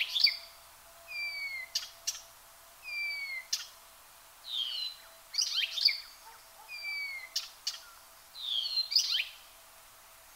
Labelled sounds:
Blyth's Reed Warbler (Acrocephalus dumetorum)